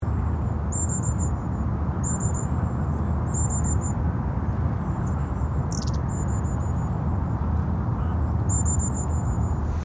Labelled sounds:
Long-tailed Tit (Aegithalos caudatus)
- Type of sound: call
- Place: Driel, Overbetuwe, Gelderland, Netherlands
- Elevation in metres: 10
- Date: 2019-10-24 10:45